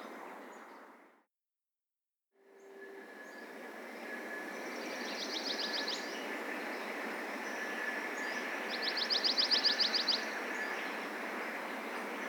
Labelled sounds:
Dark-eyed Junco (Junco hyemalis)
- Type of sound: song